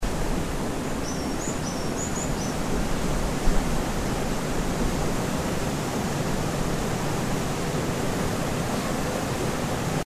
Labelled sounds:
Varied Tit (Sittiparus varius)
- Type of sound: song
- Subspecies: varius
- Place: Shiratani Unsuikyo, Yakushima, Japan
- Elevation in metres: 750
- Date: 2015-03-24 10:13
- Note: Some listed as the endemic subspecies : yakushimensis